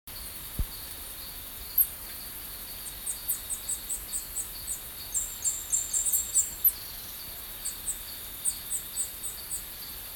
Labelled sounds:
Madagascar Yellowbrow (Crossleyia xanthophrys)
- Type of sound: call, song
- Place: Vohiparara Section, Ranomafana National Park, Madagascar
- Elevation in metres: 1100
- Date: 2021-01-12 15:40
- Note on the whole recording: Recorded with an iPhone 6s